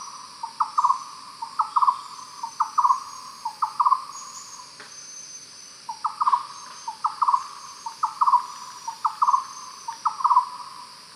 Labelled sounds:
Black-browed Barbet (Psilopogon oorti)
- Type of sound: song